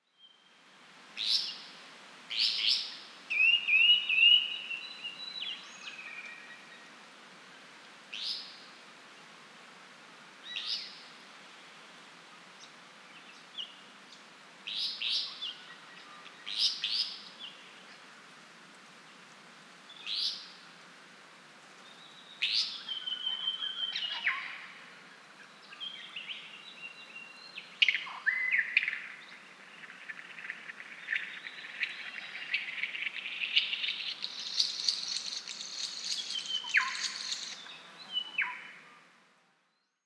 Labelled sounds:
Restless Flycatcher (Myiagra inquieta)
- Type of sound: call, song
- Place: Tomingley Rd, Dryandra Woodland, Western Australia, Australia
- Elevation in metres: 340
- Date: 2017-07-31 08:00
- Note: Variety of different vocalisations